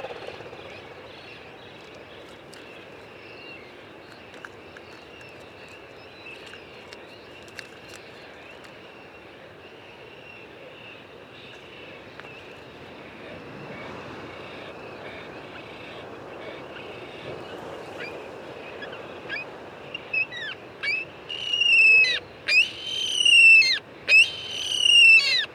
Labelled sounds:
Cassin's Auklet (Ptychoramphus aleuticus)
- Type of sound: song